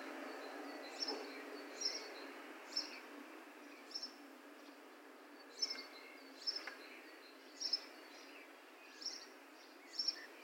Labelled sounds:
House Sparrow (Passer domesticus)